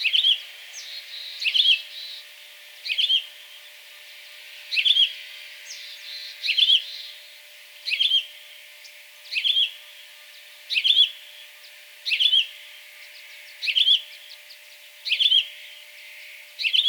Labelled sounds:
Cassin's Finch (Haemorhous cassinii)
- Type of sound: call